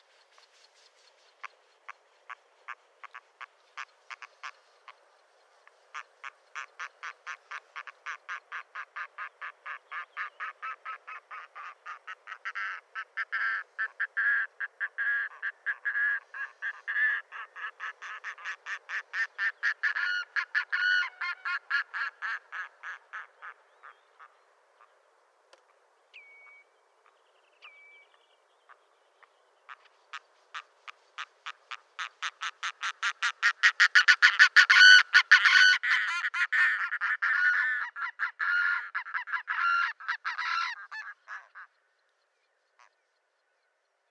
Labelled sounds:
Red-throated Loon (Gavia stellata)
- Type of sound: flight call
- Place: Gamvik, Finnmark, Norway
- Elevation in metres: 40
- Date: 2006-06-26 06:30